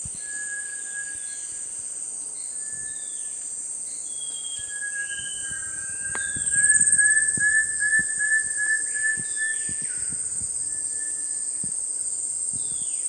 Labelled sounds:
Variegated Tinamou (Crypturellus variegatus)
- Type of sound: song
- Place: Cristalino Jungle Lodge, MT, Brazil
- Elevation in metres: 260
- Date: 2013-09-08 17:30
- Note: Natural vocalization from palm forest at dusk